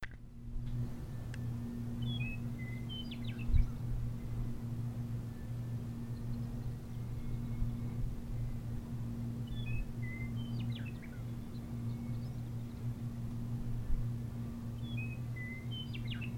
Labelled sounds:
Western Meadowlark (Sturnella neglecta)
- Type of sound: song
- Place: Kevin Rim, Toole County, Montana, United States
- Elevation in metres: 1200
- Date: 2015-03-30 07:27